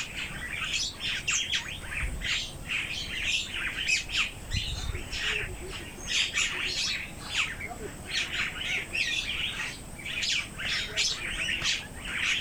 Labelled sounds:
Lesser Blue-eared Starling (Lamprotornis chloropterus)